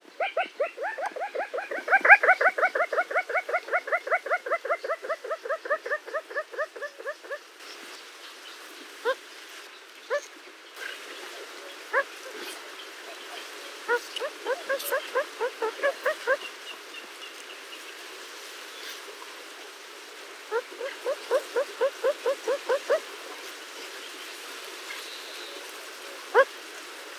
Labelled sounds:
Little Crake (Zapornia parva)
- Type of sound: call, song
- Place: Gorgova, Comuna Maliuc, Județul Tulcea, Romania
- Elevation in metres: 0
- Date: 2014-05-08 09:00